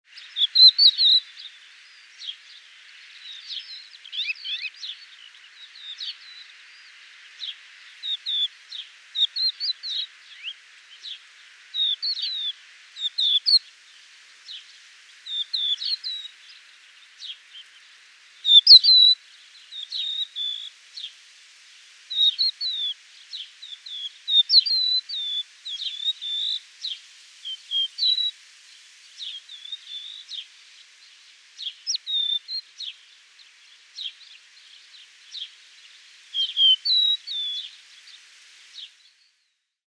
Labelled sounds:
Crested Lark (Galerida cristata)
- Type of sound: call, song
- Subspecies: cristata
- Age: adult
- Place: Gmina Grębocice (near Grębocice), polkowicki, Dolnośląskie, Poland
- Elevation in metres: 80
- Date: 2021-05-25 17:00